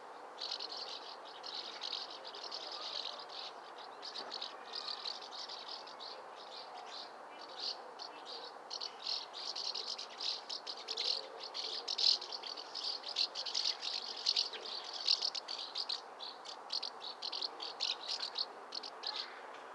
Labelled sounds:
Common House Martin (Delichon urbicum)
- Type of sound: flight call